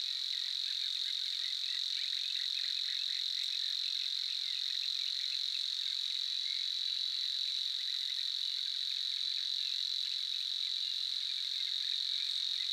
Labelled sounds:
Savi's Warbler (Locustella luscinioides)
- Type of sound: song